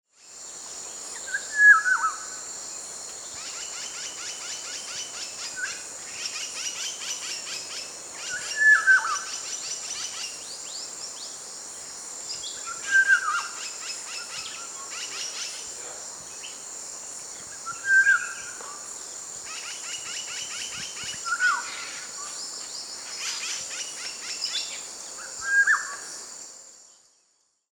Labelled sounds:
Maroon Oriole (Oriolus traillii)
- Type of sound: song
- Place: Nabang, Old Banyan Tree, Yunnan Sheng, China
- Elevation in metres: 850
- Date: 2008-05-29 16:30
- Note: I do not know the chattering calls in the foreground. Please let me know if you can identify them!